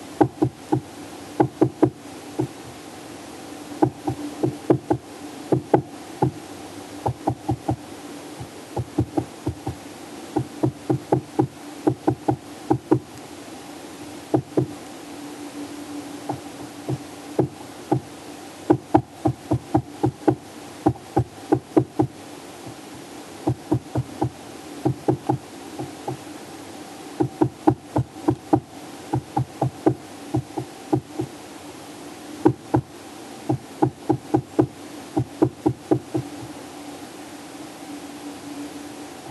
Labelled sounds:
Black Woodpecker (Dryocopus martius)
- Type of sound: drumming